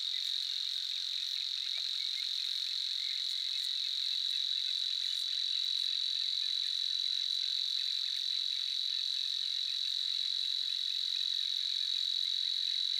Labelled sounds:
Savi's Warbler (Locustella luscinioides)
- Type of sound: song